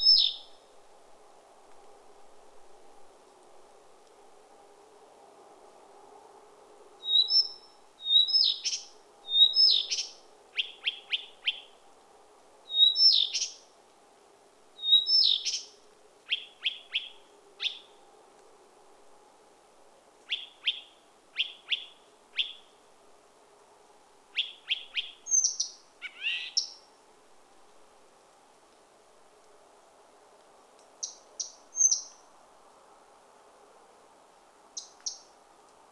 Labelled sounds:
Blyth's Reed Warbler (Acrocephalus dumetorum)